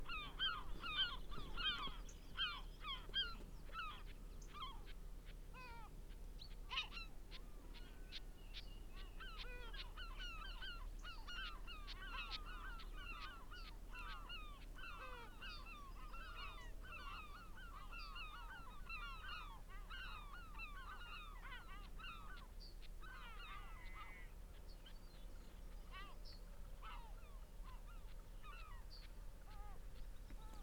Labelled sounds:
European Herring Gull (Larus argentatus)
- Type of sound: call, flight call
- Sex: female, male
- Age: adult
- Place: Ryedale Disrict, (near Helperthorpe), North Yorkshire, England, United Kingdom
- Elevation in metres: 80
- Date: 2021-03-06 08:22
- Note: Herring gull call ... dpa 4060s in parabolic to MixPre3 ... not edited ... background noise